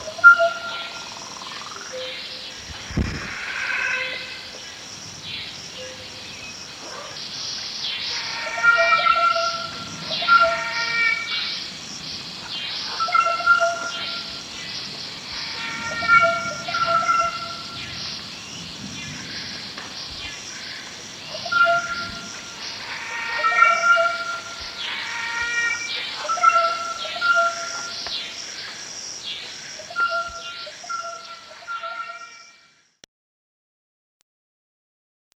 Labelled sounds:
Malayan Black Magpie (Platysmurus leucopterus)